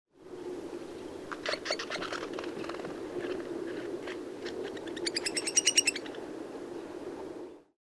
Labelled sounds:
Cardinal Woodpecker (Dendropicos fuscescens)
- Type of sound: call
- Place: Awash National Park, Ethiopia
- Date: 2015-12-05 11:00